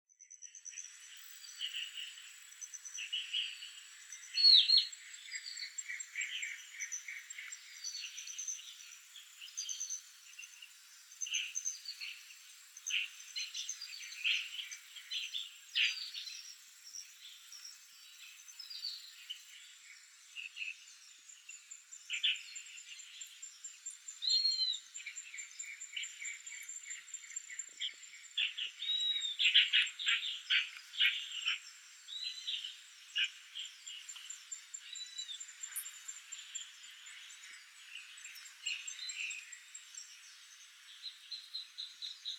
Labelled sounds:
Yellow-bellied Prinia (Prinia flaviventris)
- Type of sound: call, song
- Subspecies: sonitans
- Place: Dongping Mountain Park, Xiamen, Fujian, China
- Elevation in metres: 200
- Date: 2020-08-02 11:00